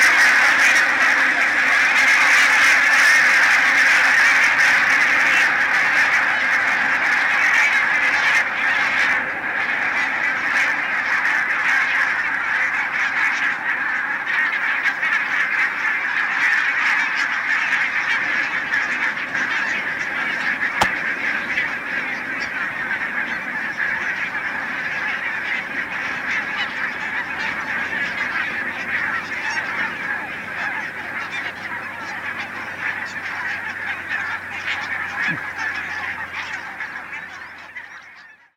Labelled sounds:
Barnacle Goose (Branta leucopsis)